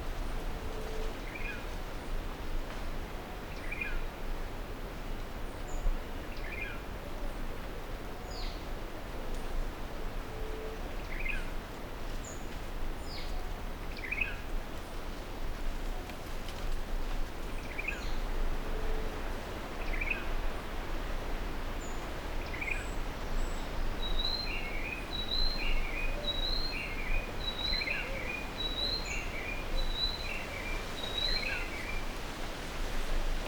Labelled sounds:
White-bellied Wren (Uropsila leucogastra)
- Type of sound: song